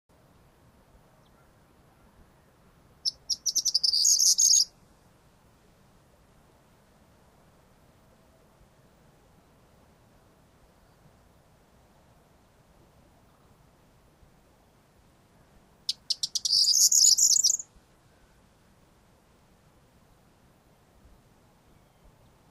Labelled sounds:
Corn Bunting (Emberiza calandra)
- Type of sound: song
- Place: Brandenburg (near Heidesee), Brandenburg, Germany
- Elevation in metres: 40
- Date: 2017-01-26 08:20